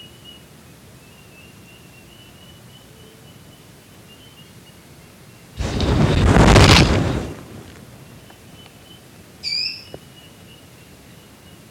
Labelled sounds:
Santa Marta Antpitta (Grallaria bangsi)
- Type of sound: call